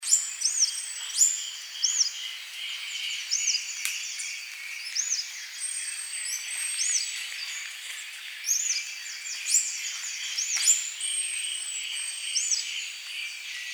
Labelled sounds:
White-fronted Tyrannulet (Phyllomyias zeledoni)
- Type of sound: song
- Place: Tunnel in Cordillera Escalera, San Martin, Peru
- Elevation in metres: 1100
- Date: 2015-08-01 06:30
- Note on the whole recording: Natural dawn song from an unseen bird about 15-20m up in canopy of trees slightly downslope from road